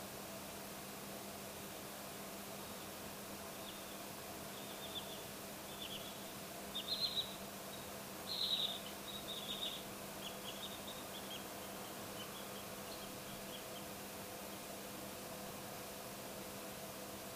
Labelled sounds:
Wood Sandpiper (Tringa glareola)
- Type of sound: nocturnal flight call
- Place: Rochefort, Charente-Maritime, Nouvelle-Aquitaine, France
- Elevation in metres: 10
- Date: 2022-08-07 01:30